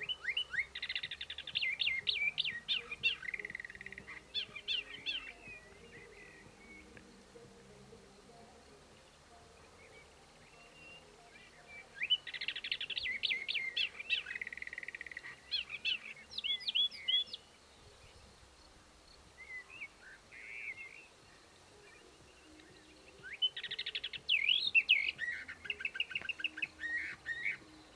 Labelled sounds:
Eastern Orphean Warbler (Curruca crassirostris)
- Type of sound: song